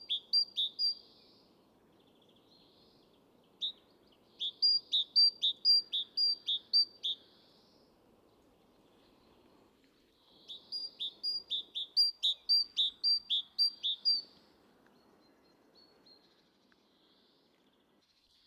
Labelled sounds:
Great Tit (Parus major)
- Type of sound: song